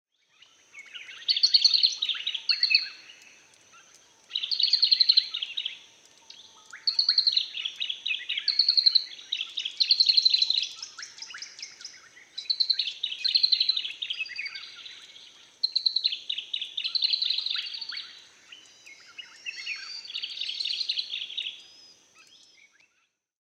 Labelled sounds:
Bar-throated Apalis (Apalis thoracica)
- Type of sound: duet, song
- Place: Makhado Local Municipality (near Louis Trichardt), Vhembe District Municipality, Limpopo, South Africa
- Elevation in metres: 1100
- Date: 2023-09-02 16:30